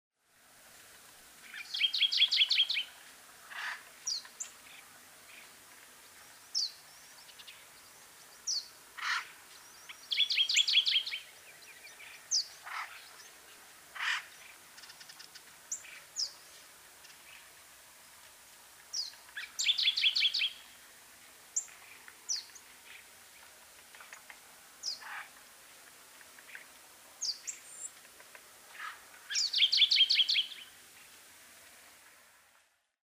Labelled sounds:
Canyon Towhee (Melozone fusca)
- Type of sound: song
- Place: Florida Canyon, Pima, Arizona, United States
- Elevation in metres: 1400
- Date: 2012-02-10 07:42